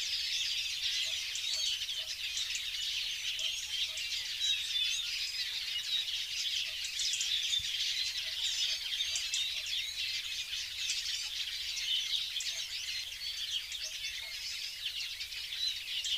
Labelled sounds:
Common Linnet (Linaria cannabina)